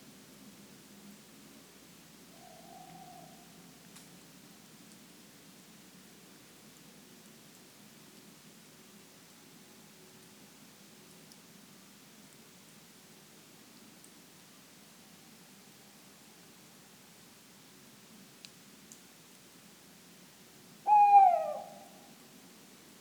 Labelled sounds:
Tawny Owl (Strix aluco)
- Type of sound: song